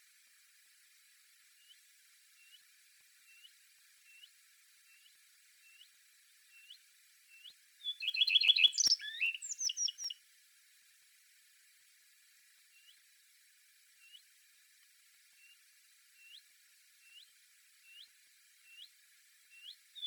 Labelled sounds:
Common Redstart (Phoenicurus phoenicurus)
- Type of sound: song